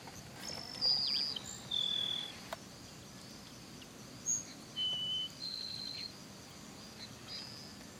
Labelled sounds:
Grassland Sparrow (Ammodramus humeralis)
- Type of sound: song
- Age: adult
- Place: Porto Franco, Maranhão Ecopousada Brasil, Brazil
- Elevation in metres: 280
- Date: 2022-12-01 13:04
- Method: in the hand